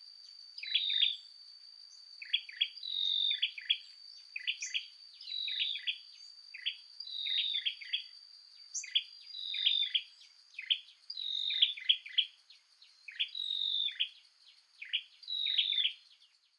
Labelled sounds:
Dark-necked Tailorbird (Orthotomus atrogularis)
- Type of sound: song